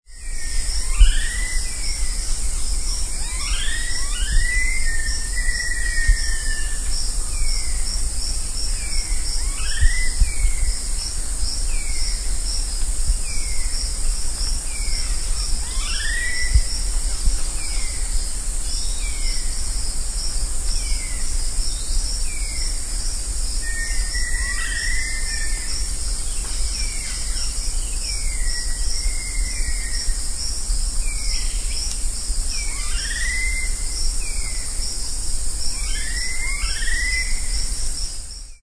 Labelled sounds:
Black-faced Cotinga (Conioptilon mcilhennyi)
- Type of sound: song?
- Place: Tipishca Lodge, Madre de Dios, Peru
- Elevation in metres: 200
- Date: 2010-11-01 14:50
- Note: After playback; at least 3 birds present. Terra firme canopy (near floodplain)